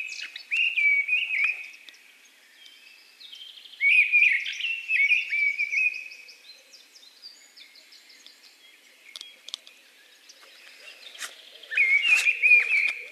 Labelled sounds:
Mistle Thrush (Turdus viscivorus)
- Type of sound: song